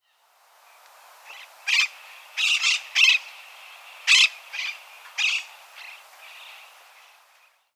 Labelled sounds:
Slender-billed Parakeet (Enicognathus leptorhynchus)
- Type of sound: flight call
- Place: Chaihuín, Los Ríos, Chile
- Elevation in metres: 30
- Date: 2019-11-01 12:00